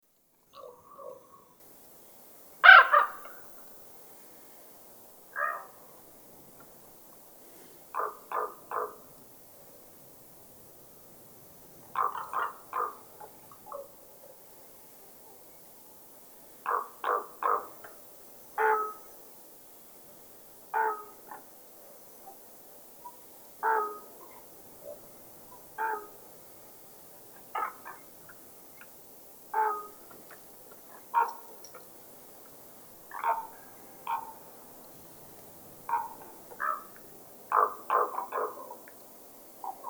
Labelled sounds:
Northern Raven (Corvus corax)
- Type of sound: call, flight call
- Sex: female, male
- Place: Herøy, Møre og Romsdal, Norway
- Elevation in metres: 0
- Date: 2013-03-23 15:30
- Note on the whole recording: Soundscape from a colony of ravens - sounds are reflecting a steep mountain side. Variations and intervals are authentic